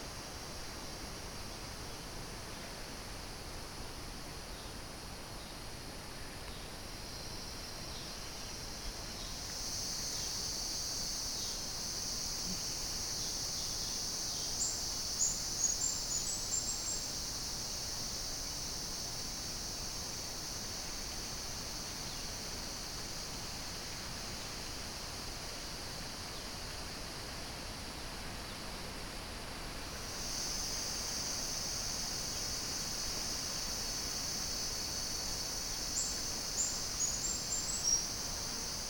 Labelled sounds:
Rufous Fantail (Rhipidura rufifrons)
- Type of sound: song